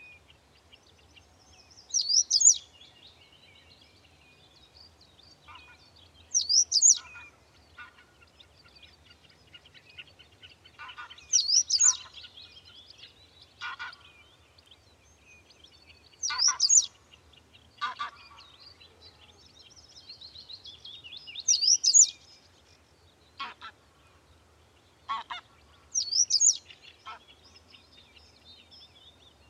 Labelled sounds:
Citrine Wagtail (Motacilla citreola)
- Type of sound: song